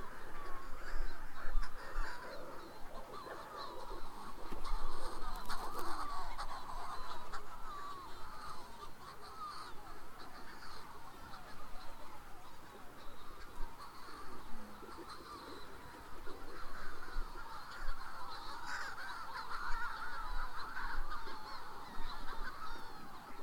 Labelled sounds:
Manx Shearwater (Puffinus puffinus)